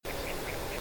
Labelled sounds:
European Nightjar (Caprimulgus europaeus)
- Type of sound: call
- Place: Bernissart, Hainaut, Wallonie, Belgium
- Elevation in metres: 20
- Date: 2020-06-24 23:00
- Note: Calls while copulation.. The calls were not louder and the birds perched roughly 50mt from the recording point. Due to fact this specie is endangered in Wallonia, to avoid disturbances, the location of the recording is not correct (this my my home, not far from the recording). For the correct location for conservation or scientific purposes, contact me in order to get the coordinates. recorded with Telinga Pro 5 + Mixpre3